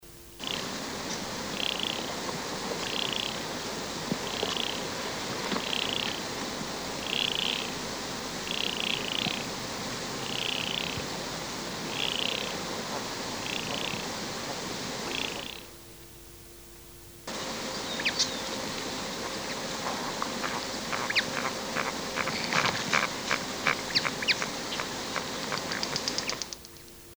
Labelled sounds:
Puna Teal (Spatula puna)
- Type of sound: call of male on water
- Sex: male
- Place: Laguna Tungasuca, Peru
- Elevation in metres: 3700
- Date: 1983-12-15